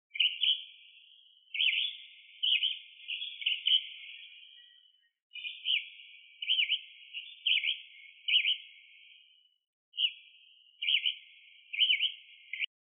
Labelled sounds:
Flame-colored Tanager (Piranga bidentata)
- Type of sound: song
- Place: La Estanzuela, Parque Nacional Cumbres de Monterrey, Nuevo León, Mexico
- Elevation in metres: 700
- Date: 2007-07-14 11:30